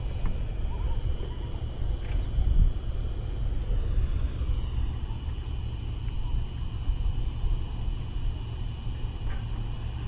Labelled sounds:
Common Loon (Gavia immer)
- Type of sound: flight call
- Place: Ponta da Piedade (near Lagos), Lagos, Faro, Portugal
- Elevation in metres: 20
- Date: 2023-08-25 07:25